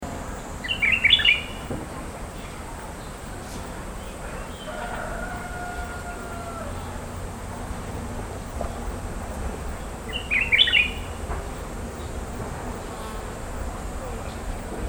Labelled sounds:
Brown-breasted Bulbul (Pycnonotus xanthorrhous)
- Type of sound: song
- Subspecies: andersoni
- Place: Yang County, Shaanxi, China
- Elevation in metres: 530
- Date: 2012-06-25 09:00
- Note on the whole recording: This bird was not seen but was present in the area. The song is most similar to other recordings of this species, rather than to P. chinensis, the other likely species here